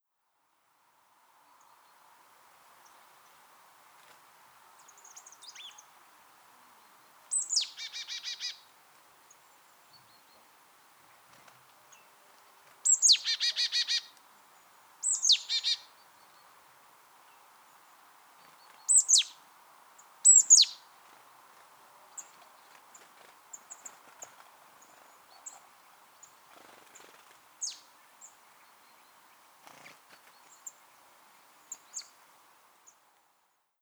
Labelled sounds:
Marsh Tit (Poecile palustris)
- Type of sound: alarm call, call
- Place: Järveküla, Tarvastu Parish, Viljandi County, Estonia
- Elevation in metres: 50
- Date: 2019-12-26 13:30